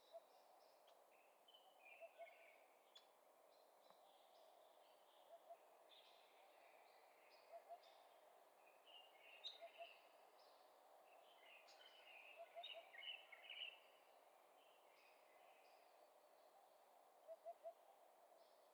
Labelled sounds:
Eurasian Hoopoe (Upupa epops)
- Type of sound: song